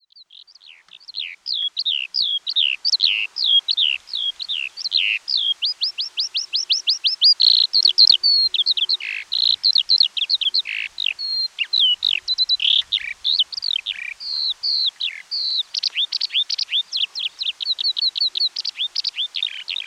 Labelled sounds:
Eurasian Skylark (Alauda arvensis)
- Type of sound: song
- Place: Malga San Giorgio, Lessinia, Verona, Veneto, Italy
- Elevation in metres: 1500
- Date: 2013-05-12 08:30